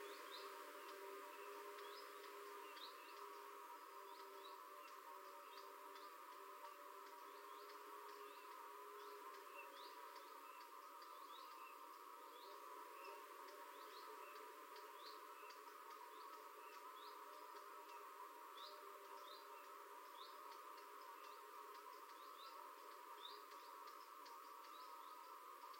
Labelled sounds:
Eurasian Blackcap (Sylvia atricapilla)